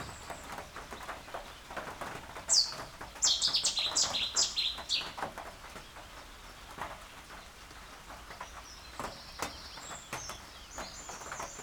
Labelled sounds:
Cetti's Warbler (Cettia cetti)
- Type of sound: song